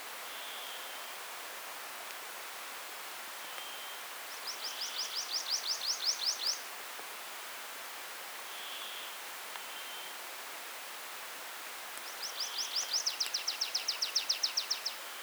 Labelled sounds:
Tree Pipit (Anthus trivialis)
- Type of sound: song